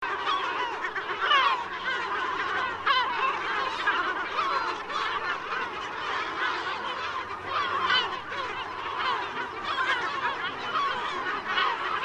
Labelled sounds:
Yellow-legged Gull (Larus michahellis)
- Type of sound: call
- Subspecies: michahellis
- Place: Fanel BE, Switzerland
- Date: 2007-05-10
- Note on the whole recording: breeding colony